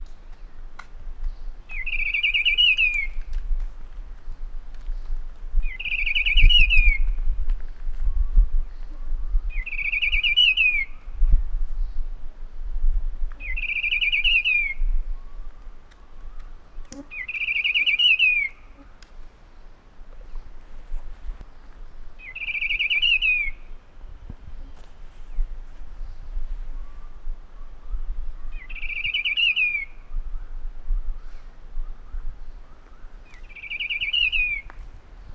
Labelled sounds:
Hoary-throated Barwing (Actinodura nipalensis)
- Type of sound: song
- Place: Sengor, Bhutan
- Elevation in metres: 2900
- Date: 2015-06-07 10:00